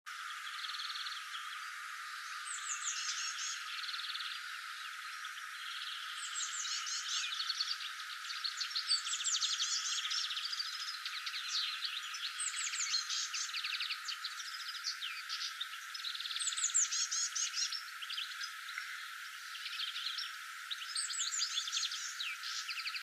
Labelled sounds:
Eurasian Blue Tit (Cyanistes caeruleus)
- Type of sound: call
- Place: parque del alamillo, sevilla, andalucía, Spain
- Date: 2015-04-06